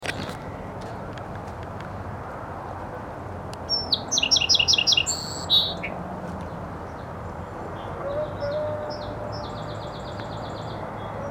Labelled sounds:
Song Sparrow (Melospiza melodia)
- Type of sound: song
- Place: Big Cottonwood Park, Salt Lake County, Utah, United States
- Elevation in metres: 1300
- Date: 2017-05-06 13:30
- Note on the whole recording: Singing in the flooded forest northwest of the main pond